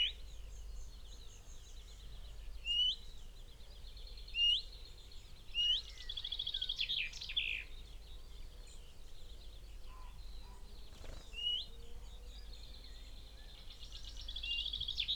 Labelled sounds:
Willow Warbler (Phylloscopus trochilus)